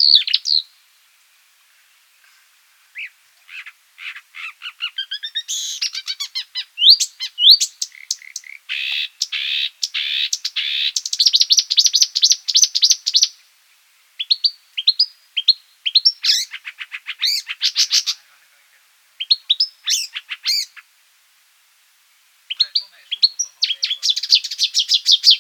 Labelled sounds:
Marsh Warbler (Acrocephalus palustris)
- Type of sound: song